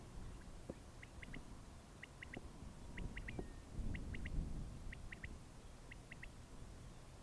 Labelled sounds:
Common Quail (Coturnix coturnix)
- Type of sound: song
- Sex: male
- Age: adult
- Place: Arrondissement d'Abbeville (near Noyelles-sur-Mer), Somme, Hauts-de-France, France
- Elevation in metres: 0
- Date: 2021-03-09 22:53